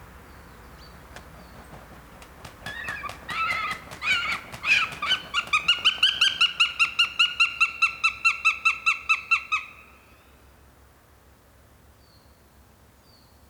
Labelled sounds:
Northern Goshawk (Accipiter gentilis)
- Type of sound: alarm call
- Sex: female
- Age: adult
- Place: Northumberland, England, United Kingdom
- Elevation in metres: 200
- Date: 1991-07-07 07:00
- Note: alarm call, cause unknown, agitated with wing flapping; under licence